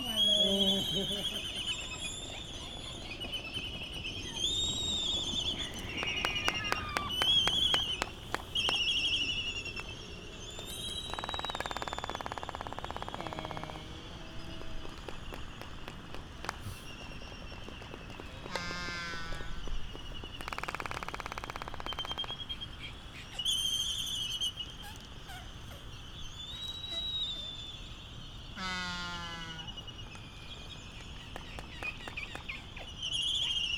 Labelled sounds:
Laysan Albatross (Phoebastria immutabilis)
- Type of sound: call